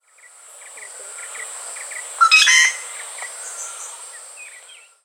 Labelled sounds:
Grey Treepie (Dendrocitta formosae)
- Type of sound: call
- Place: Phanoenthung, Kaengkrachan NP, Thailand
- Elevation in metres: 900
- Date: 2014-04-19 14:45